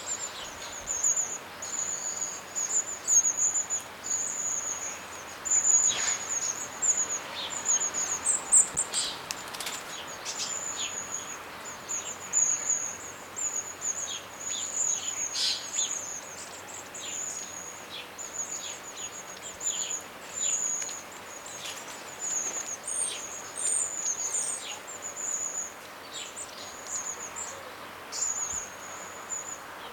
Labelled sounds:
Long-tailed Tit (Aegithalos caudatus)
- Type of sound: call